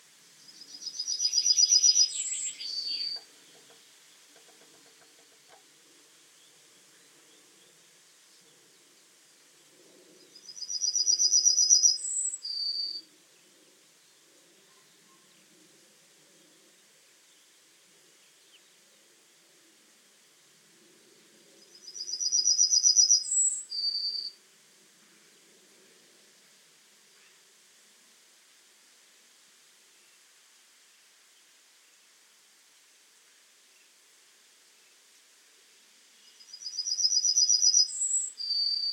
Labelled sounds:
Yellowhammer (Emberiza citrinella)
- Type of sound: song
- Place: Saint-Lucien, Yvelines, Île-de-France, France
- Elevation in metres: 150
- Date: 2020-06-10 17:00